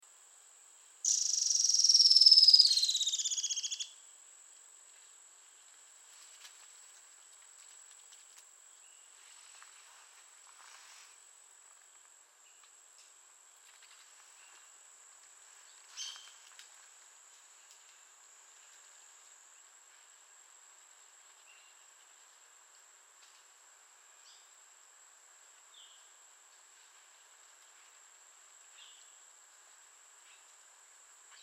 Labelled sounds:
White-striped Woodcreeper (Lepidocolaptes leucogaster)
- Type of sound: song
- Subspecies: umbrosus
- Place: Mesa El Campanero, Yécora, Sonora, Mexico
- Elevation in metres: 2100
- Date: 2019-07-29 10:38